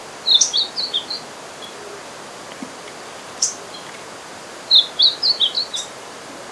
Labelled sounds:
Blackish-blue Seedeater (Amaurospiza moesta)
- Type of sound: song
- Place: Santa Rita do Novo Destino, Goiás, Chácara Jayrson, Brazil
- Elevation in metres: 500
- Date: 2022-05-01 7:09